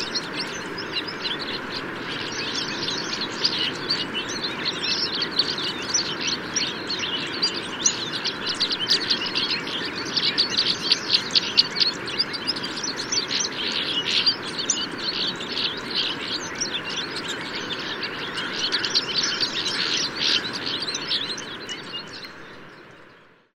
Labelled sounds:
Red Crossbill (Loxia curvirostra)